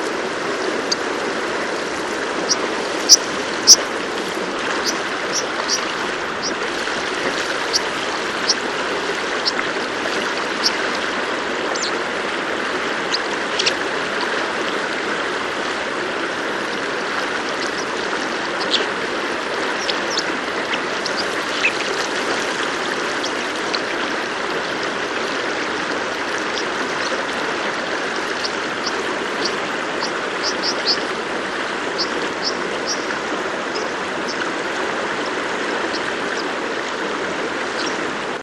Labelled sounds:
White-throated Dipper (Cinclus cinclus)